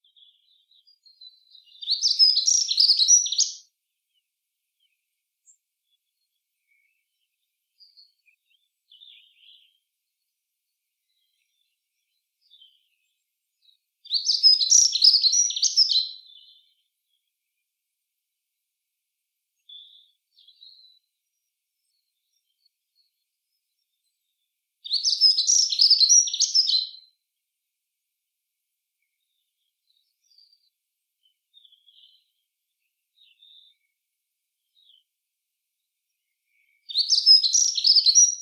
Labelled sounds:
Dunnock (Prunella modularis)
- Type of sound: song
- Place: Essen-Werden, Ruhrgebiet, Nordrhein-Westfalen, Germany
- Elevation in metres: 90
- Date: 2016-02-28 06:59